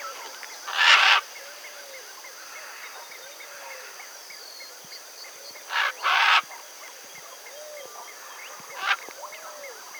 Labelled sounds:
Scarlet Macaw (Ara macao)
- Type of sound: flight call
- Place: Reserva Natural Palmarí, Rio Javarí, AM, Brazil
- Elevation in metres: 80
- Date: 2018-09-24 17:00